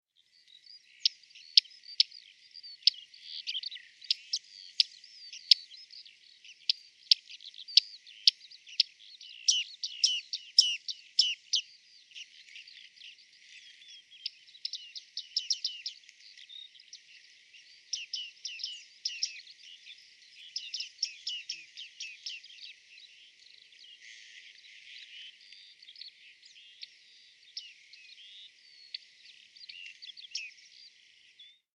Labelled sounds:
Bearded Reedling (Panurus biarmicus)
- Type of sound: call